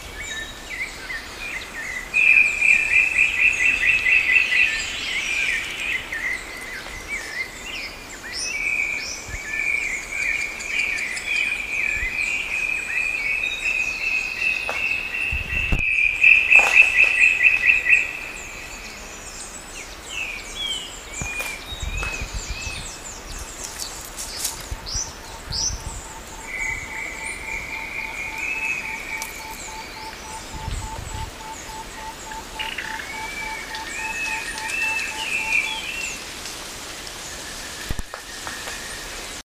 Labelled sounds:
Brown Tinamou (Crypturellus obsoletus)
- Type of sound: song
- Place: Taquaril - Petrópolis - RJ, Brazil
- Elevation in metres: 1100
- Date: 2007-10-28 10:15